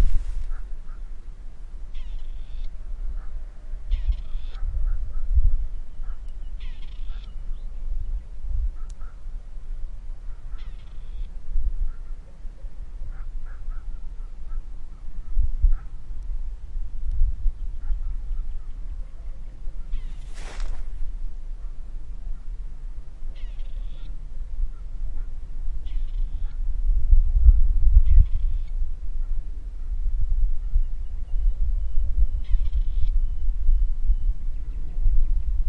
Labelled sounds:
Grey Partridge (Perdix perdix)
- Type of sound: call